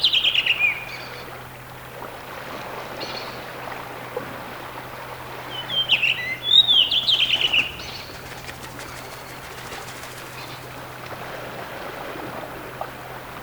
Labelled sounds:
Blue Rock Thrush (Monticola solitarius)